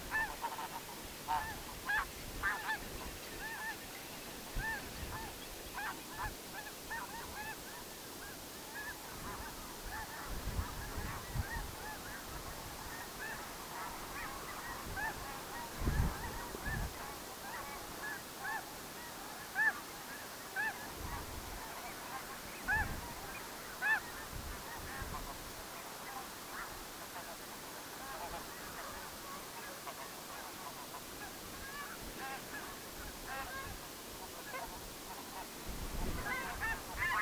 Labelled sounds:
Snow Goose (Anser caerulescens)